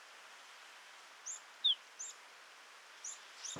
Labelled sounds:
Snow Bunting (Plectrophenax nivalis)
- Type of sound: call, descending call
- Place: Île-de-Sein, Finistère, Bretagne, France
- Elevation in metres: 0
- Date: 2021-09-28 08:30